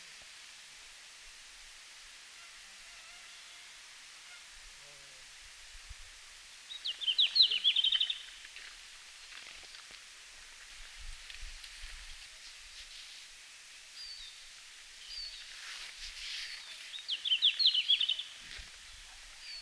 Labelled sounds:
Red-flanked Bluetail (Tarsiger cyanurus)
- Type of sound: song